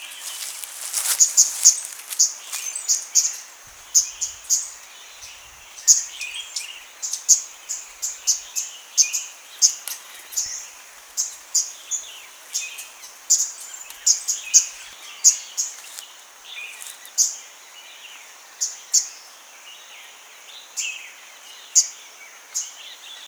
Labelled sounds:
Yellow-vented Flowerpecker (Dicaeum chrysorrheum)
- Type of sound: call